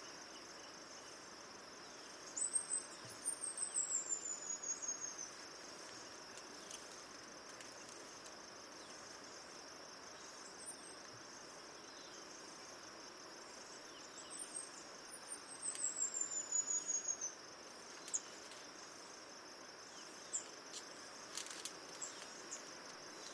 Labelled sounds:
Golden-eyed Flowerpiercer (Diglossa glauca)